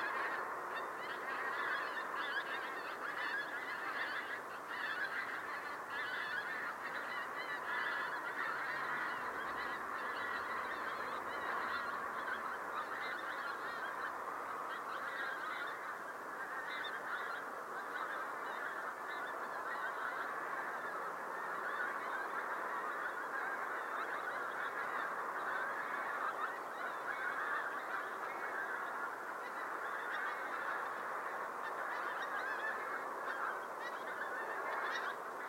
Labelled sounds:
Pink-footed Goose (Anser brachyrhynchus)
- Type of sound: nocturnal flight call